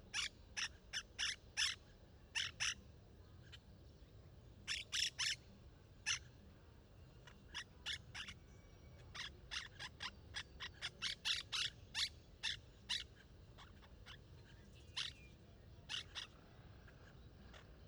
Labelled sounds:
Monk Parakeet (Myiopsitta monachus)
- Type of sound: call